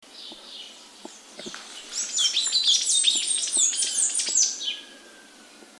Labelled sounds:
Palm Tanager (Thraupis palmarum)
- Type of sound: song
- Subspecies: palmarum
- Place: Área urbana - Itapebi, Bahia, Brazil
- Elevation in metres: 190
- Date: 2016-09-03 15:00
- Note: FCF01831 - Fonoteca Casa da Floresta